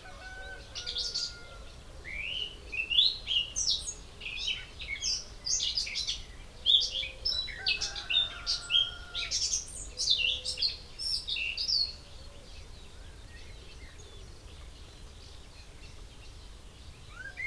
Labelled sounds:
Eurasian Blackcap (Sylvia atricapilla)
- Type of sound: song